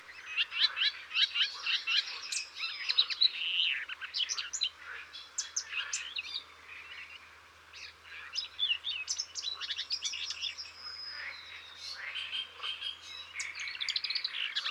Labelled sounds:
Common Whitethroat (Curruca communis)
- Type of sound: song
- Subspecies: communis
- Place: sand pit Wallendorf, Germany
- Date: 2014-04-28 15:00